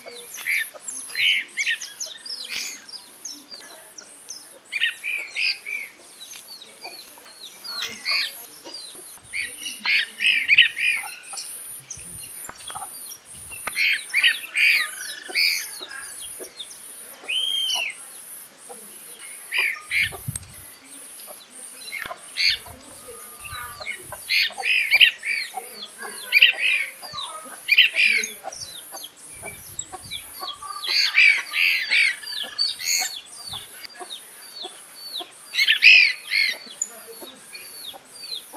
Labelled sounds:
Swainson's Flycatcher (Myiarchus swainsoni)
- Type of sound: song
- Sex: female, male
- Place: Reserva do Setor Sítio de Recreio Caraíbas-Goiânia, Goiás, Brazil
- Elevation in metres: 750
- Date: 2019-09-18 9:03